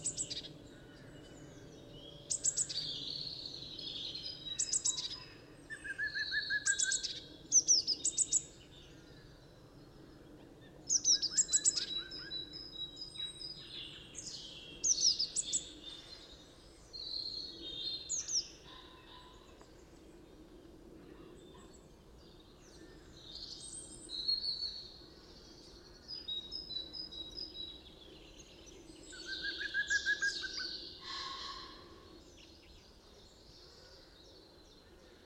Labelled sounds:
European Green Woodpecker (Picus viridis)